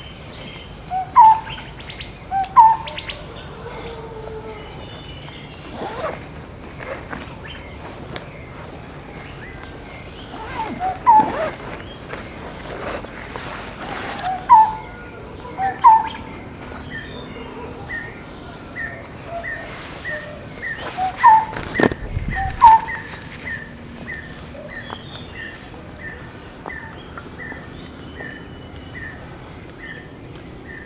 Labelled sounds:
Lineated Barbet (Psilopogon lineatus)
- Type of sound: song